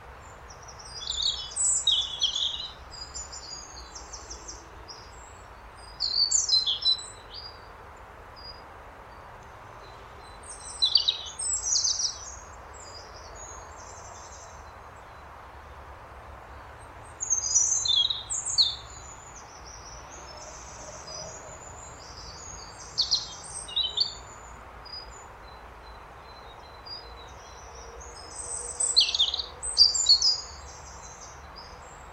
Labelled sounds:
European Robin (Erithacus rubecula)
- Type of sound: song
- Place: Imediações do Quartel Militar de Braga (near Braga), Braga, Portugal
- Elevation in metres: 190
- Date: 2024-04-09 10:00